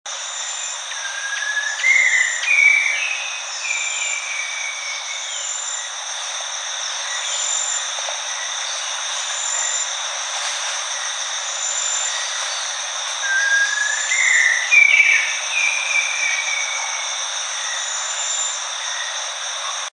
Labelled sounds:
Eastern Bearded Greenbul (Criniger chloronotus)
- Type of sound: song
- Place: Rhoko Forest (Cercopan), Iko Esai, Cross River., Nigeria
- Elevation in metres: 150
- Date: 2015-04-03 13:30